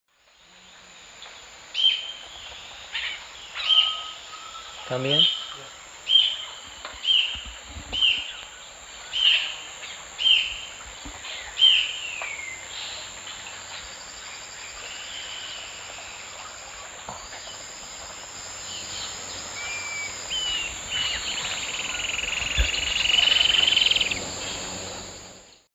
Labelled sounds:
White-eared Jacamar (Galbalcyrhynchus leucotis)
- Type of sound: call, song
- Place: Sucumbíos: 'La Selva Jungle Lodge', n bank Río Napo, Ecuador
- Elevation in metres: 220